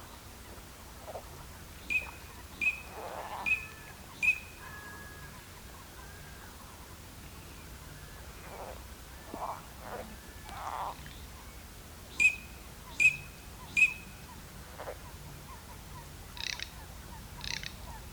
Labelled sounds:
Eurasian Teal (Anas crecca)
- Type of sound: flight call